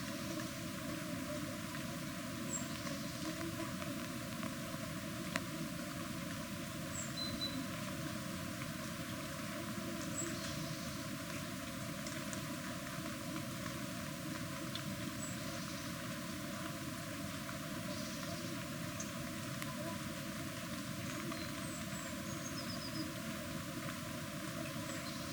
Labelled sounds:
Common Blackbird (Turdus merula)